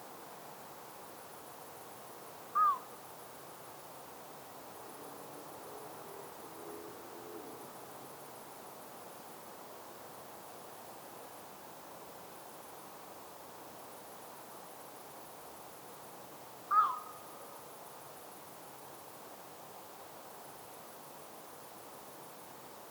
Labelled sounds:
Eurasian Bittern (Botaurus stellaris)
- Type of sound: nocturnal flight call
- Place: Amersfoort, Amersfoort, Utrecht, Netherlands
- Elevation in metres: 30
- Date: 2023-08-03 22:40
- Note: at 0:02 and 0:16 seconds, during nocmig recording